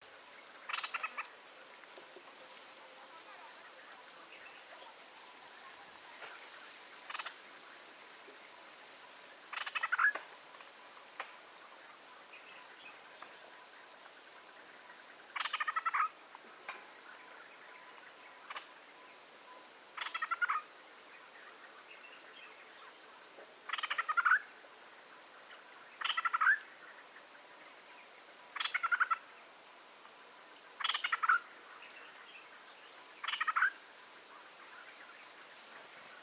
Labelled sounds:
Little Greenbul (Eurillas virens)
- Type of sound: song
- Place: Abrafo Forest, Ghana
- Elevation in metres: 170
- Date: 2022-12-31 16:00